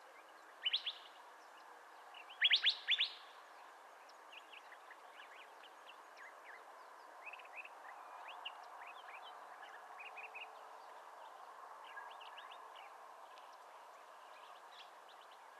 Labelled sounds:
Curve-billed Thrasher (Toxostoma curvirostre)